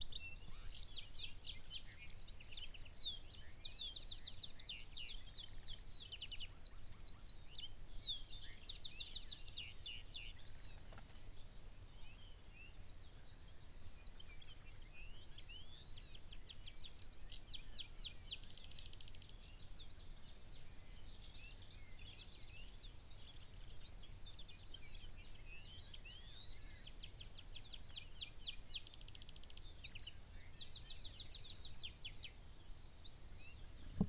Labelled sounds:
Atlantic Canary (Serinus canaria)
- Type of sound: song
- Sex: male
- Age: adult
- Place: Pedro Miguel, Horta, Azores, Portugal
- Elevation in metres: 400
- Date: 2023-04-16 20:23